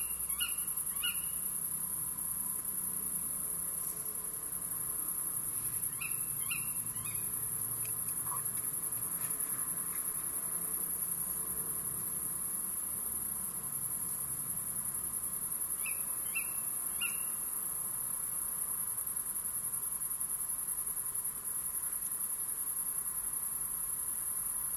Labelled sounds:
Tawny Owl (Strix aluco)
- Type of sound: call